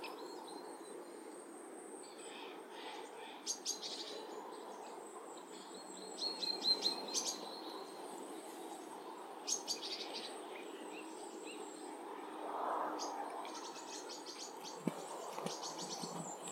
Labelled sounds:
Marsh Tit (Poecile palustris)
- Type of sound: call